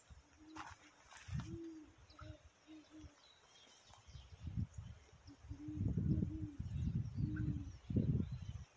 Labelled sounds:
Great Horned Owl (Bubo virginianus)
- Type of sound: song
- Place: Ubajay, Colón, Entre Ríos, Argentina
- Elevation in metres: 30
- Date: 2022-09-27 20:00